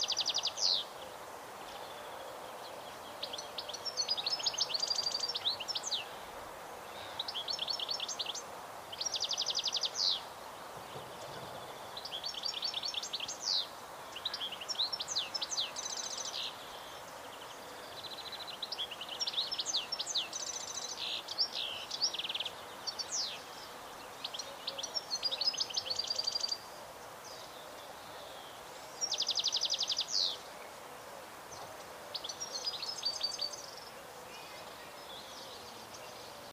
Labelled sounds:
European Goldfinch (Carduelis carduelis)
- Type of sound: song